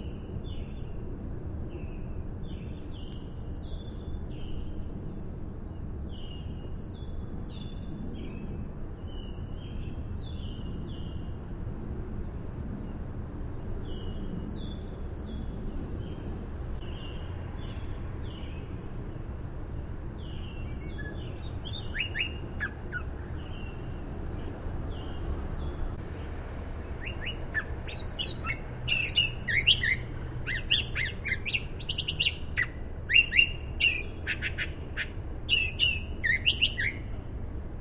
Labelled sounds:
Curve-billed Thrasher (Toxostoma curvirostre)
- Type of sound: song